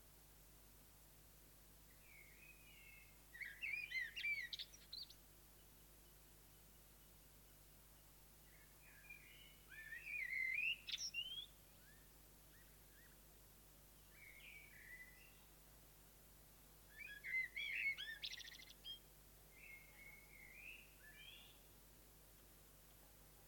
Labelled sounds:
Common Blackbird (Turdus merula)
- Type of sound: dawn song